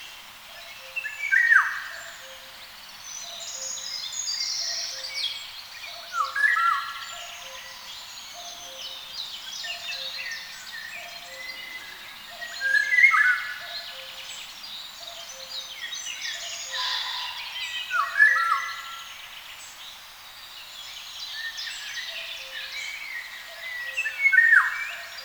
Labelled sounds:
Eurasian Golden Oriole (Oriolus oriolus)
- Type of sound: song